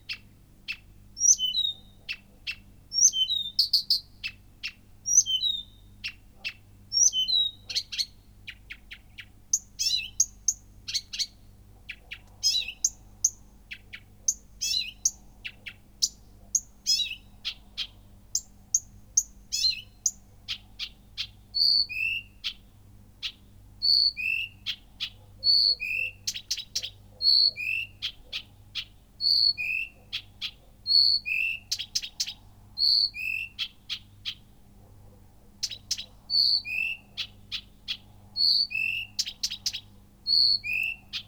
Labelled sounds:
Blyth's Reed Warbler (Acrocephalus dumetorum)